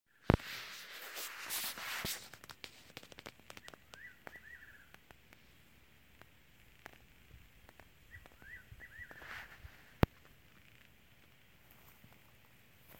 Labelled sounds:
Fiery-necked Nightjar (Caprimulgus pectoralis)
- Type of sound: call
- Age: adult
- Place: Lusaka, Lusaka Province, Zambia
- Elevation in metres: 1200
- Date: 2019-08-13 21:20
- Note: Bird calling in the distance